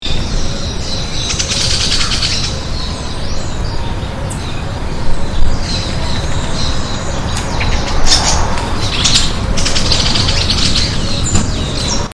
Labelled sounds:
Streaked Flycatcher (Myiodynastes maculatus)
- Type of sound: call
- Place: Parque Municipal Nove de Julho, São Paulo, SP, Brazil
- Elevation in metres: 760
- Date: 2009-11-01 06:50
- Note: in couple hunting insects